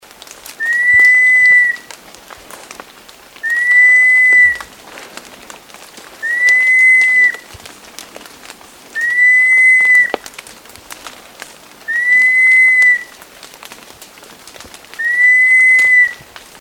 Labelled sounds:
Bicolored Antpitta (Grallaria rufocinerea)
- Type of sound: song
- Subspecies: rufocinerea
- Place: RNA El Mirador, Génova, Quindío, Colombia
- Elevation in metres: 3250
- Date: 2007-02-19 14:17
- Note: Response to playback of XC10773